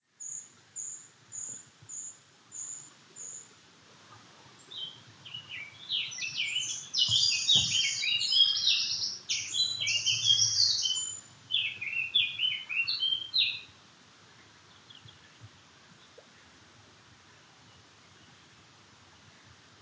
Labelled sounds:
Eurasian Blackcap (Sylvia atricapilla)
- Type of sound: song
- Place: Meximieux, Ain, Auvergne-Rhône-Alpes, France
- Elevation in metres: 240
- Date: 2016-06-26 11:00
- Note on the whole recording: In a small stand of trees. Recorded with mobile phone. Converted from ACC to MP3. High pass filter at 100 Hz 48 dB per octave. Normalized to -1 db